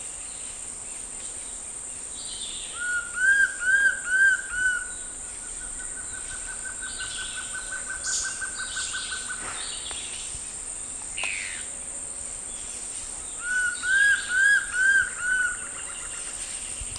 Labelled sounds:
Fasciated Antshrike (Cymbilaimus lineatus)
- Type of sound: song
- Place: Upper Takutu-Upper Essequibo, Guyana
- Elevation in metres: 90
- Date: 2012-10-31 16:00